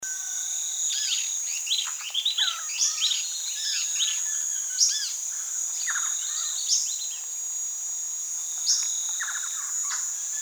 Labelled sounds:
Sooty-headed Tyrannulet (Phyllomyias griseiceps)
- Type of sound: duet, song, excited duet, song duet
- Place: Quebrada Upaquihua, San Martin dept., Peru
- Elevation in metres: 320
- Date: 2002-08-13 10:30